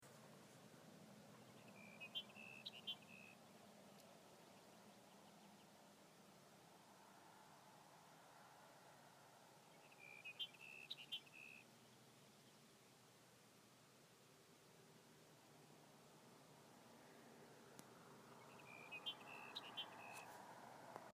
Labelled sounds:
Sagebrush Sparrow (Artemisiospiza nevadensis)
- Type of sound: song
- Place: Yerington, Lyon County, Nevada, United States
- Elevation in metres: 1400
- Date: 2015-06-17 06:30